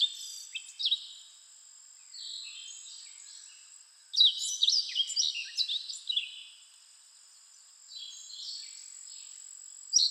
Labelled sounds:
Orange-billed Nightingale-Thrush (Catharus aurantiirostris)
- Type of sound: song